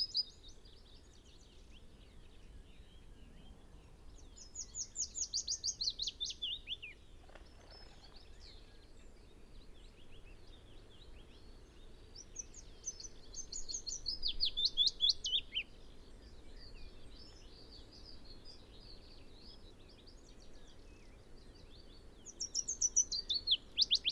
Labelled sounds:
Willow Warbler (Phylloscopus trochilus)
- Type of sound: song